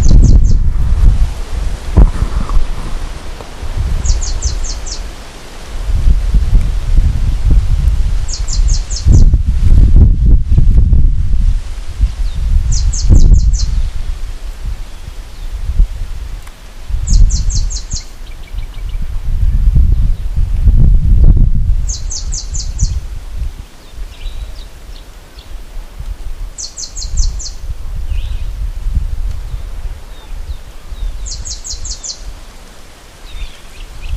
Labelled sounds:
Rote Myzomela (Myzomela irianawidodoae)
- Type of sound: song